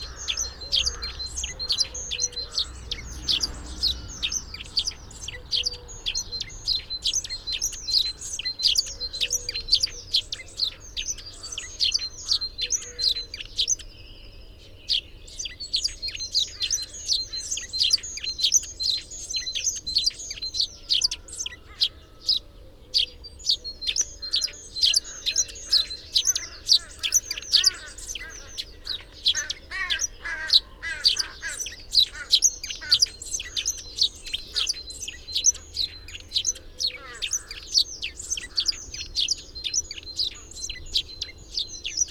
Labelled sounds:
Eurasian Tree Sparrow (Passer montanus)
- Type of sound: call, song
- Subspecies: montanus
- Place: Ryedale District (near Helperthorpe), North Yorkshire, England, United Kingdom
- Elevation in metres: 80
- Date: 2018-04-27 07:35